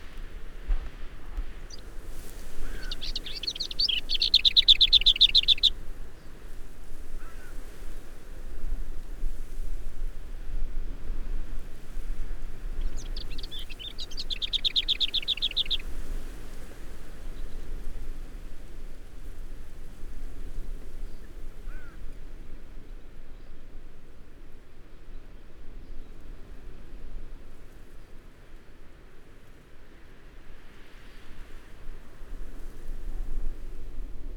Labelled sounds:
Lesser Whitethroat (Curruca curruca)
- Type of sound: song
- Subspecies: curruca
- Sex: male
- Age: adult
- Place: Ryedale District, (near West Lutton), North Yorkshire, England, United Kingdom
- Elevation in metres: 90
- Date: 2020-05-24 08:12